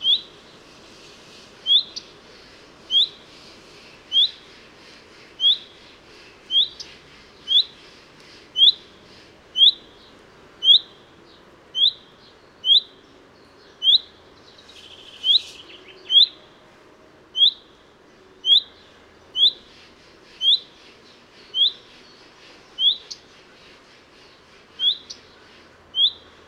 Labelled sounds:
Common Redstart (Phoenicurus phoenicurus)
- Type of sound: call